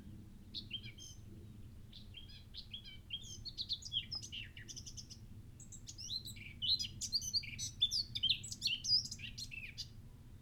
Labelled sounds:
Eurasian Blackcap (Sylvia atricapilla)
- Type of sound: song